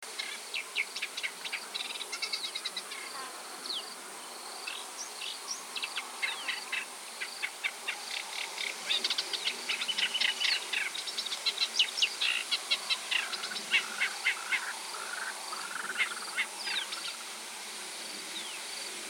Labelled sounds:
African Reed Warbler (Acrocephalus baeticatus)
- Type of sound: song
- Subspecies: baeticatus
- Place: Benfontijn Gamereserve, Lejweleputswa, Free State, South Africa
- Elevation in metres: 1200
- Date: 2013-01-08